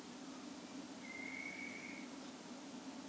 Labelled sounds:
Western Barn Owl (Tyto alba)
- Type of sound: call, flight call, nocturnal flight call
- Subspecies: alba
- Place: Knott End-on-Sea, Fylde, Lancashire, England, United Kingdom
- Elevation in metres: 0
- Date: 2019-07-09 23:27